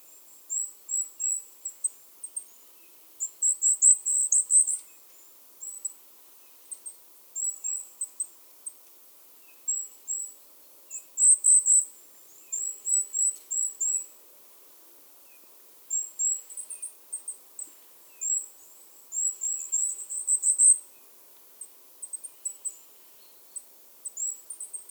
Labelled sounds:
Goldcrest (Regulus regulus)